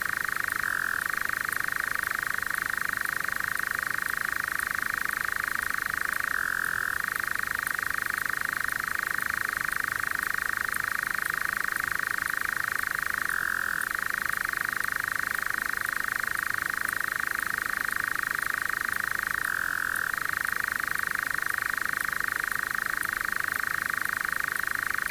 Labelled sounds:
European Nightjar (Caprimulgus europaeus)
- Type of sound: song